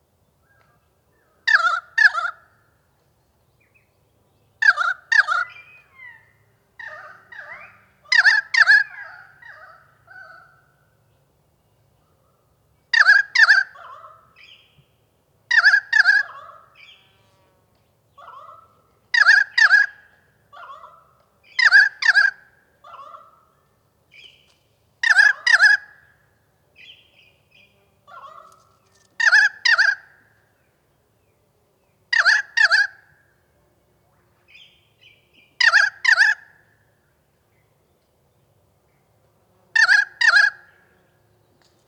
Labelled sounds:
Pied Currawong (Strepera graculina)
- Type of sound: call